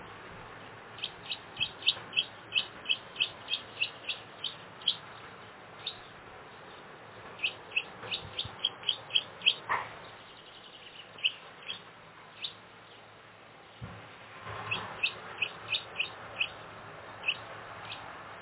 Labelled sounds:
Eurasian Nuthatch (Sitta europaea)
- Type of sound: call
- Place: Sierra de Béjar (near Navalmoral), Salamanca, Castilla y León, Spain
- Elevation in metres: 800
- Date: 2021-06-07 12:00